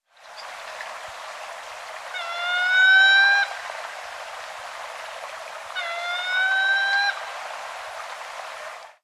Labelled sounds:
Grey-breasted Mountain Toucan (Andigena hypoglauca)
- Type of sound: song
- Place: Abra Barra Negro, Amazonas, Peru
- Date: 2008-01-07 10:30
- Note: ID certainty 100%. (Archiv. tape 527 side A track 61 seq. A)